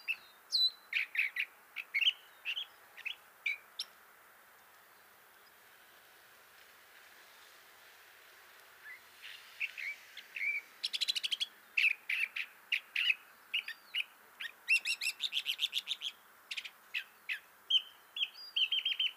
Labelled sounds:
California Thrasher (Toxostoma redivivum)
- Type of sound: song